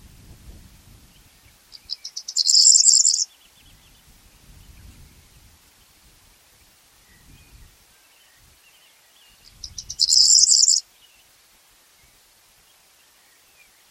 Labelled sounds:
Corn Bunting (Emberiza calandra)
- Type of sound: song